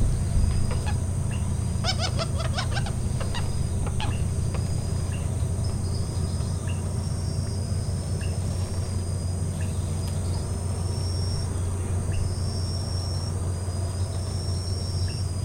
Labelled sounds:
Wattled Jacana (Jacana jacana)
- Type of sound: song